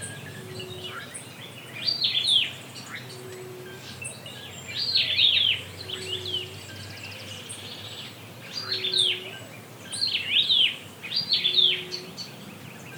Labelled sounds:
Puerto Rican Vireo (Vireo latimeri)
- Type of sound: song